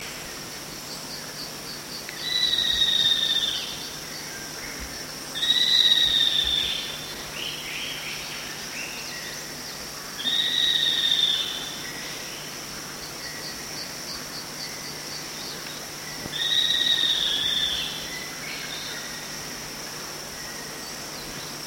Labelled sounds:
Cinnamon-banded Kingfisher (Todiramphus australasia)
- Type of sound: song
- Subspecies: australasia
- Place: Melihara, near Los Palos, East Timor
- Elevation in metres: 430
- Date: 2005-05-14